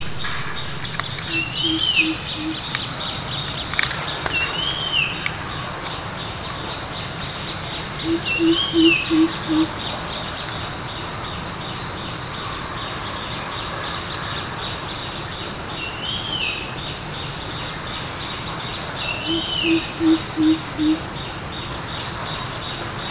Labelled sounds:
Greater Coucal (Centropus sinensis)
- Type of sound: song
- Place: Lao Cai, Vietnam
- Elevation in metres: 160
- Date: 2009-04-08 06:00